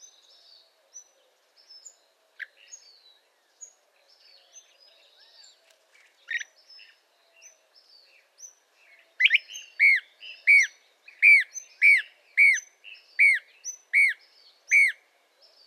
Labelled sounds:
Brown-crested Flycatcher (Myiarchus tyrannulus)